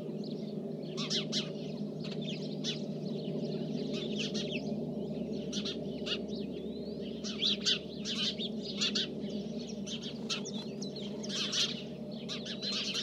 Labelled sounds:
House Sparrow (Passer domesticus)